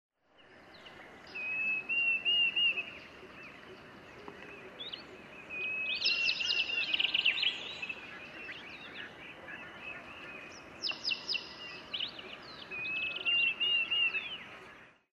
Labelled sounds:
Diederik Cuckoo (Chrysococcyx caprius)